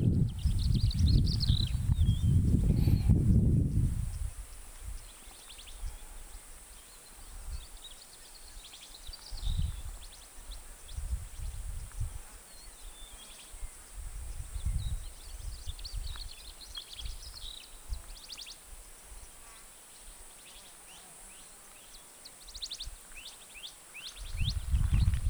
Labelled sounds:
Cape Grassbird (Sphenoeacus afer)
- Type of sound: call